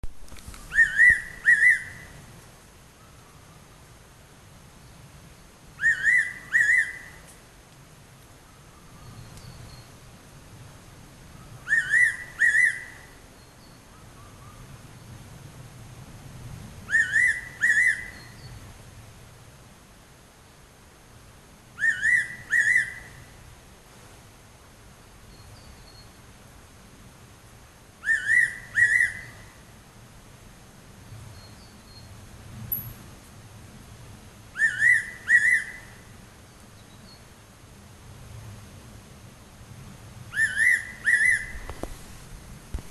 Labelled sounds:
Fairy Pitta (Pitta nympha)
- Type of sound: song
- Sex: male
- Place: Mudeungsan National Park, Ullim-dong, Gwangju, South Korea
- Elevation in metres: 440
- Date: 2014-05-24 17:30
- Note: Recorded using LG Optimus smartphone. The bird was heard singing multiple times in a large valley in Mudeungsan National Park. I was finally able to locate the bird near a small mountain stream; despite being directly under it at one point, I was not able to visually locate the bird. The habitat was mountain forest, primarily deciduous with some evergreen. A shallow, medium-flowing mountain stream was nearby; lots of canopy cover with some knee-height underbrush. I do not know how many records of fairy pitta exist for the Gwangju area, but this species should be considered quite rare for this location, and was truly an unexpected surprise to come across